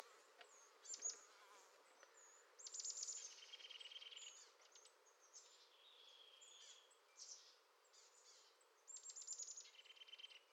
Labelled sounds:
Juniper Titmouse (Baeolophus ridgwayi)
- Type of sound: call, song
- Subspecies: ridgwayi
- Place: San Simon, Cochise County, Arizona, United States
- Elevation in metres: 1900
- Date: 2019-08-17 12:05